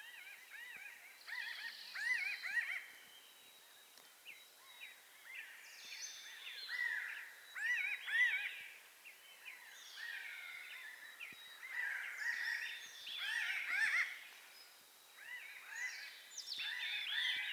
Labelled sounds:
Pinyon Jay (Gymnorhinus cyanocephalus)
- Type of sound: call